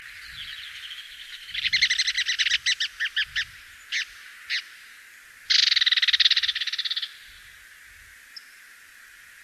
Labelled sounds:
Buff-breasted Earthcreeper (Upucerthia validirostris)
- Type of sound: call
- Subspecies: jelskii
- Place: Llanganuco lake area, Ancash, Peru
- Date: 2008-07-24 14:00
- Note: ID certainty 90%. (Archiv. tape 531 side A track 148 seq. A)